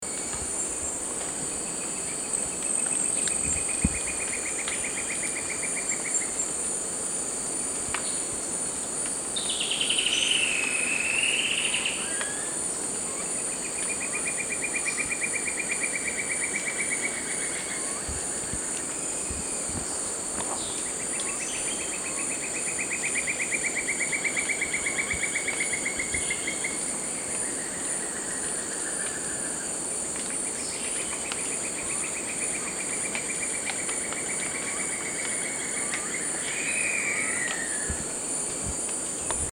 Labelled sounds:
Black-banded Woodcreeper (Dendrocolaptes picumnus)
- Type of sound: call
- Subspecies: transfasciatus
- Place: Novo Progresso, State of Pará, Brazil
- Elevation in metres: 260
- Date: 2019-06-19 07:00